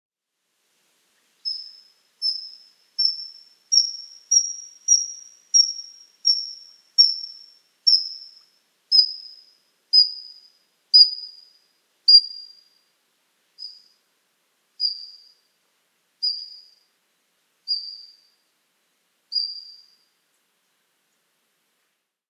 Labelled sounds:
Rufous Treecreeper (Climacteris rufus)
- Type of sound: song
- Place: Tomingley Rd, Dryandra Woodland, Western Australia, Australia
- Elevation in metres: 340
- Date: 2017-07-25 08:30